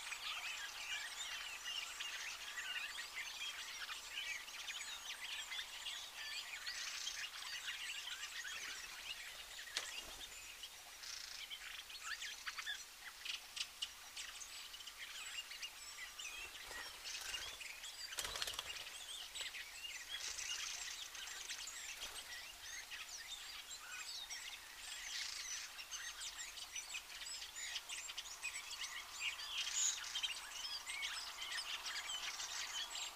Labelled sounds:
Redwing (Turdus iliacus)